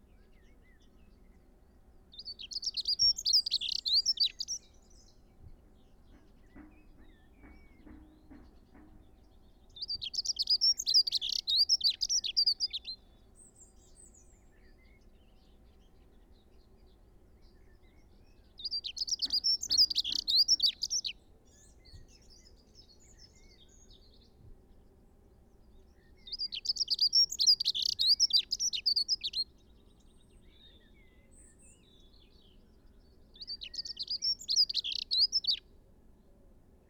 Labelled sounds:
Dunnock (Prunella modularis)
- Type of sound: song